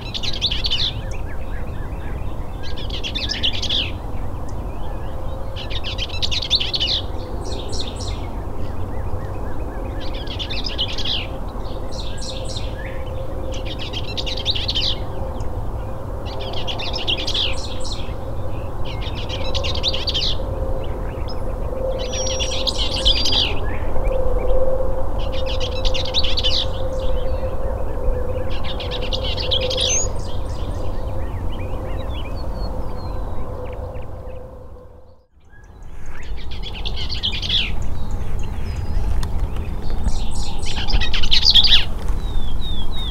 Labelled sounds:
Bell's Vireo (Vireo bellii)
- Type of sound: song